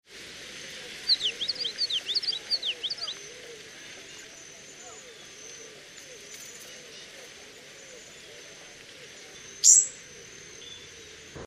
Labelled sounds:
Cardinal Myzomela (Myzomela cardinalis)
- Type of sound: call, song
- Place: Lifou, New Caledonia, France
- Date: 2009-07-01